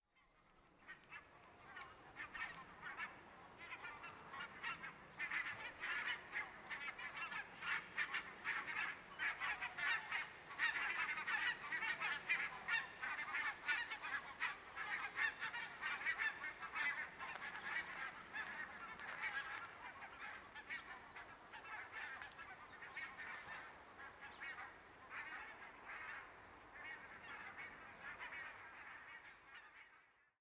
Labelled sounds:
Barnacle Goose (Branta leucopsis)
- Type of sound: call
- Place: Vartiokylänlahti, Helsinki, Uusimaa, Finland
- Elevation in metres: 0
- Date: 2019-10-18 10:30
- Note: A flock of some 70 birds flying in fog